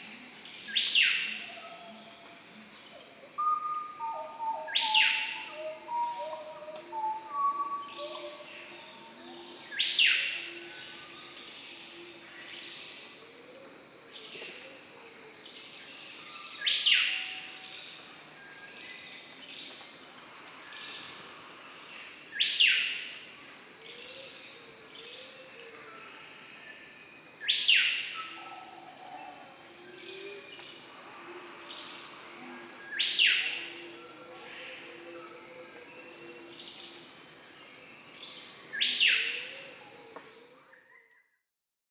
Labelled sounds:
Black-sided Robin (Poecilodryas hypoleuca)